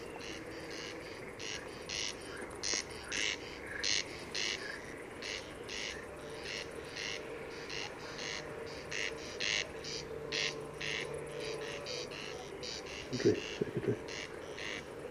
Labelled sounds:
Corn Crake (Crex crex)
- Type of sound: call
- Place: Bemmel, Lingewaard, Gelderland, Netherlands
- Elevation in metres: 10
- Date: 2018-06-16 00:05